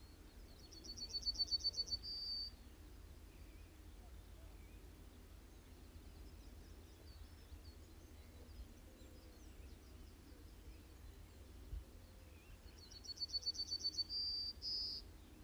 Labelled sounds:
Yellowhammer (Emberiza citrinella)
- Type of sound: song
- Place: Newburgh, Aberdeenshire, Scotland, United Kingdom
- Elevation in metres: 10
- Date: 2023-06-28 07:30